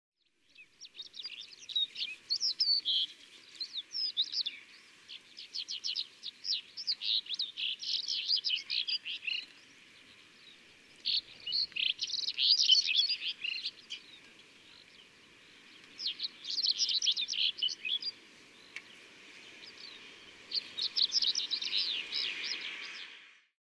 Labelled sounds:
Hume's Short-toed Lark (Calandrella acutirostris)
- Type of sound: song
- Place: SE shore of Koko Nor, Qinghai, China
- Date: 2019-07-10 13:30
- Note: Song from the sky